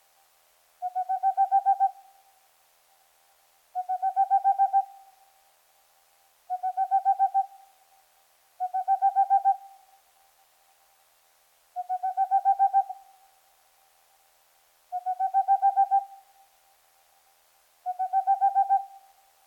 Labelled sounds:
Boreal Owl (Aegolius funereus)
- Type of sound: song